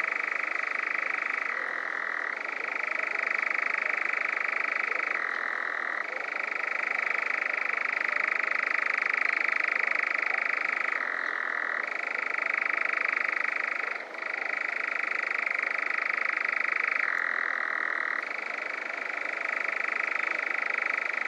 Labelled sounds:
European Nightjar (Caprimulgus europaeus)
- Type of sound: song